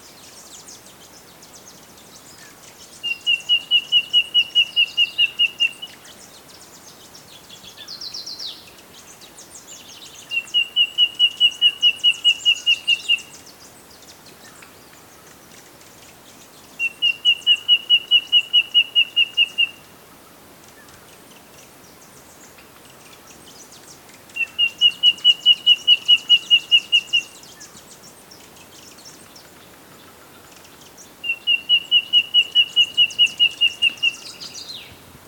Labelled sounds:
Rufous-breasted Antpitta (Grallaricula leymebambae)
- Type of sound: song